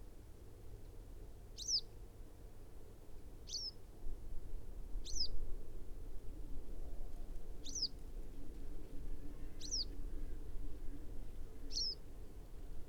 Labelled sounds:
Western Yellow Wagtail (Motacilla flava)